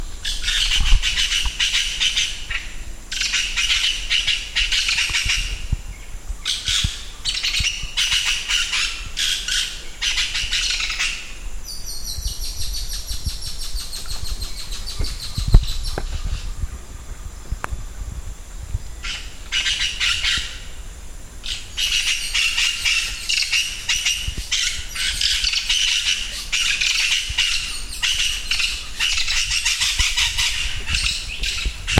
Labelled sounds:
Short-tailed Parrot (Graydidascalus brachyurus)
- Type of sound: song
- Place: Manacapuru, Manacapuru, Amazonas, Brazil
- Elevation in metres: 30
- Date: 2013-04-04 13:00